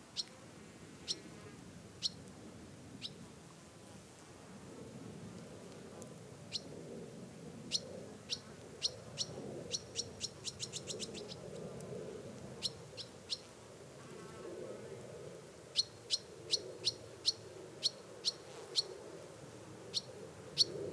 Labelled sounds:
Barn Swallow (Hirundo rustica)